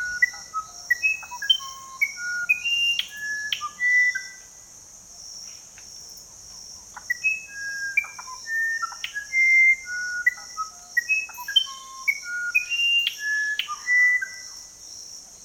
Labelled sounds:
Musician Wren (Cyphorhinus arada)
- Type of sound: song